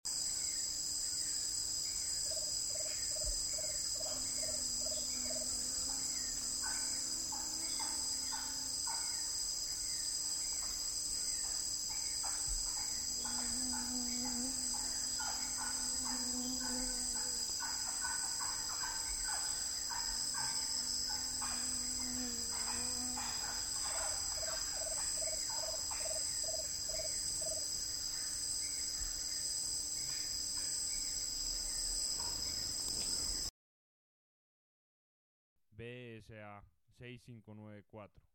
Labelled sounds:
Lemon-throated Barbet (Eubucco richardsoni)
- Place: PNN Chiribiquete, cunaré- Amú, Colombia
- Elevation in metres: 350
- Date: 2001-01-02